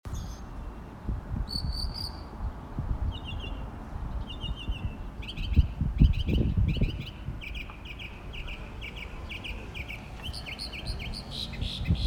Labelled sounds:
Northern Mockingbird (Mimus polyglottos)
- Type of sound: imitation, song
- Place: Magnolia Blvd, Long Beach, New York, United States
- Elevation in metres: 1
- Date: 2020-05-05 11:51
- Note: Recorded by Katie Peyton using the ChirpOMatic app from iSpiny. A sequence of recordings of the same bird: XC554499, XC554501, XC554502, XC554503 and XC554505